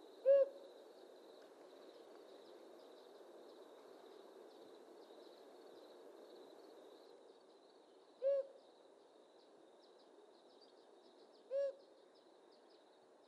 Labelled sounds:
Flammulated Owl (Psiloscops flammeolus)
- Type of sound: song